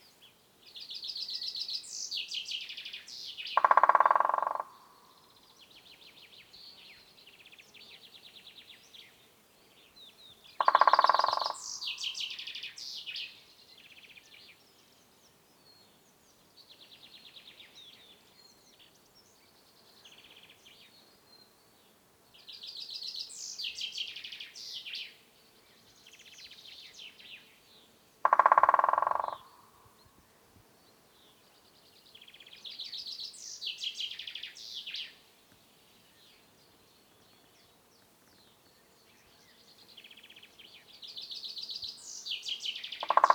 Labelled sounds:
Great Spotted Woodpecker (Dendrocopos major)
- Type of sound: drumming